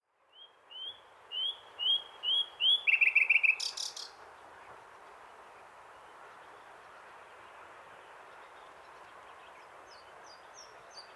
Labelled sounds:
Common Nightingale (Luscinia megarhynchos)
- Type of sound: song
- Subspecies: golzii
- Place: Zevershan National Reserve, Uzbekistan
- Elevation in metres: 700
- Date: 2019-06-04 07:30